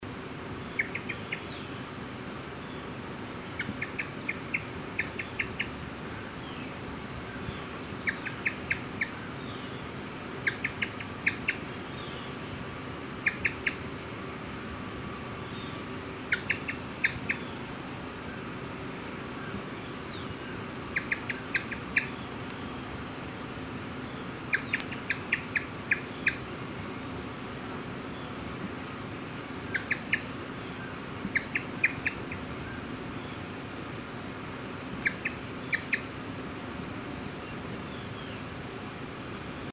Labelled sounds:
Chestnut-bellied Thrush (Turdus fulviventris)
- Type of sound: call
- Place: AM Ecuador Zamora-Chinchipe: Chinapinza at 1700 m
- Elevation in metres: 1700
- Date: 1990-09-18